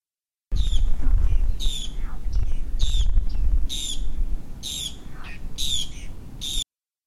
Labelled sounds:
Whiskered Tern (Chlidonias hybrida)
- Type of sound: begging call, call
- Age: juvenile
- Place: Ostvorpommern (near Ziethen), Mecklenburg-Vorpommern, Germany
- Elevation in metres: 0
- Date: 2015-08-11 08:00